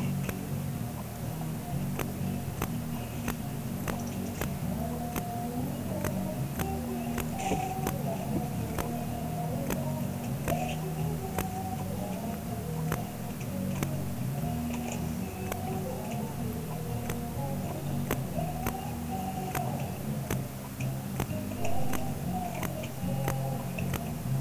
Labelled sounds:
Poecilimon inflatus
- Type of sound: calling song